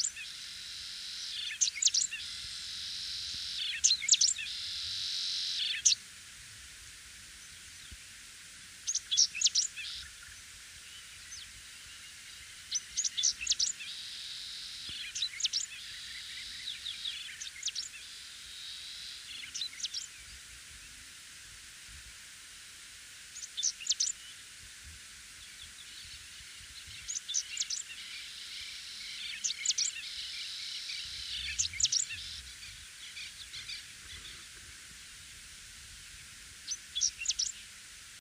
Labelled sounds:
Correndera Pipit (Anthus correndera)
- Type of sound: nupcial